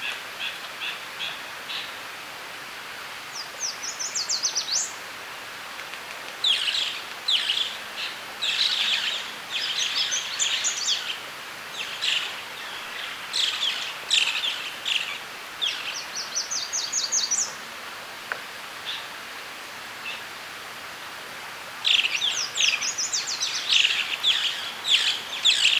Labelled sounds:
Boat-billed Flycatcher (Megarynchus pitangua)
- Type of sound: song